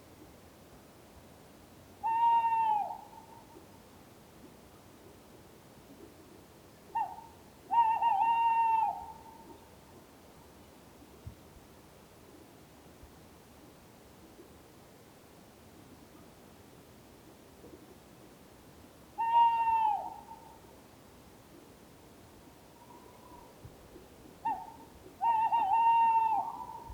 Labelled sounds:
Tawny Owl (Strix aluco)
- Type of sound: song